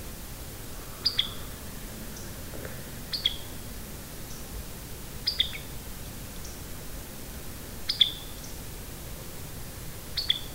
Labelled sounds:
Summer Tanager (Piranga rubra)
- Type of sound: call